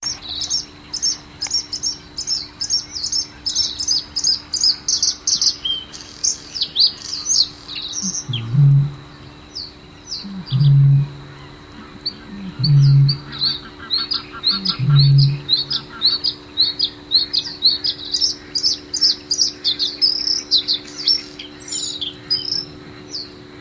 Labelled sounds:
Eurasian Bittern (Botaurus stellaris)
- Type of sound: song
- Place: Potsdam-Mittelmark (near Kloster Lehnin), Brandenburg, Germany
- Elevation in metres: 40
- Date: 2013-04-05 17:30